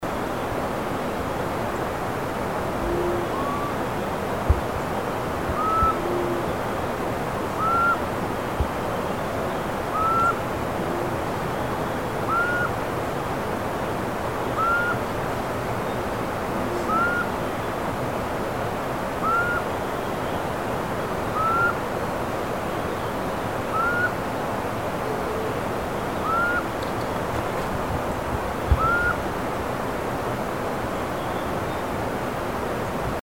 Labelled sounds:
White-faced Nunbird (Hapaloptila castanea)
- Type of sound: song
- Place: Imbabura: Hda La Florida, Ecuador
- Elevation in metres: 1880
- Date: 2016-11-19 06:53